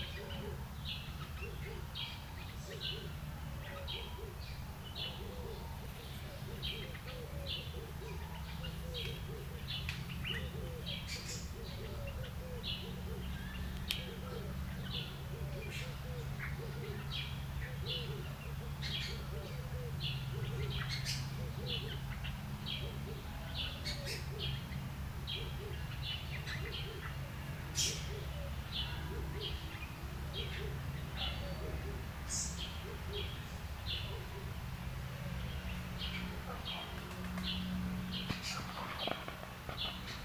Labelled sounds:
Red-eyed Dove (Streptopelia semitorquata)
- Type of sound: call